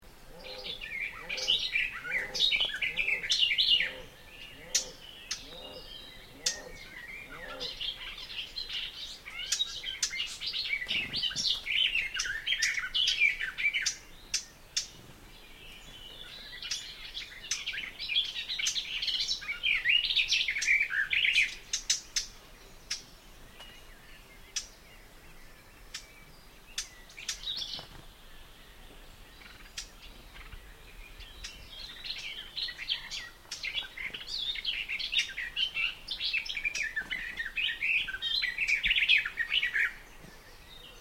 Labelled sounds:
Garden Warbler (Sylvia borin)
- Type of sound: song
- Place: Horni Lipka, Kralicky Sneznik Mts., Eastern Bohemia, Czech Republic
- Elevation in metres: 600
- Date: 2008-06-14 20:39